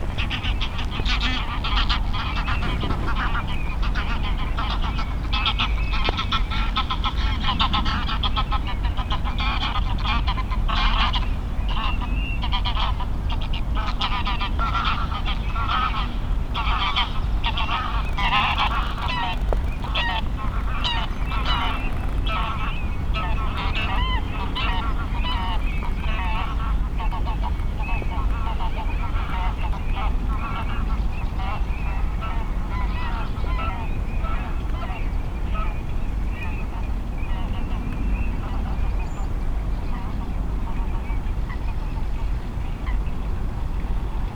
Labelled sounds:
Greylag Goose (Anser anser)
- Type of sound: flight call
- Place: Arrondissement de Waremme (near Geer), Liège, Région Wallonne, Belgium
- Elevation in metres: 130
- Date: 2023-02-23 12:00